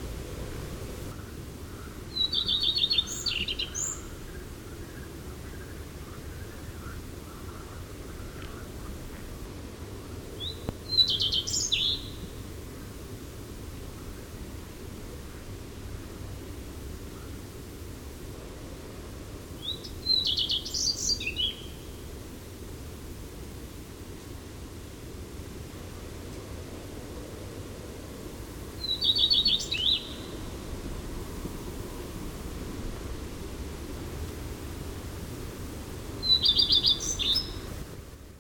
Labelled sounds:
Common Redstart (Phoenicurus phoenicurus)
- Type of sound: song